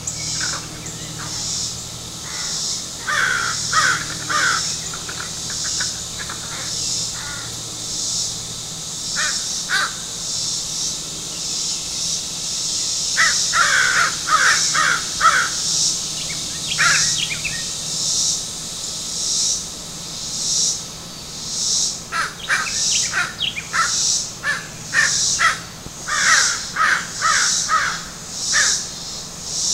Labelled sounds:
American Crow (Corvus brachyrhynchos)
- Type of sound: call